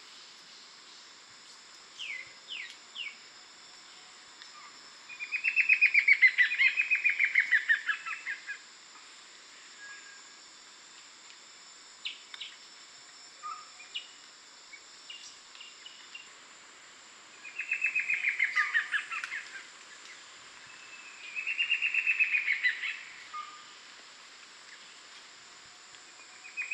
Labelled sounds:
Todd's Antwren (Herpsilochmus stictocephalus)
- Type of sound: song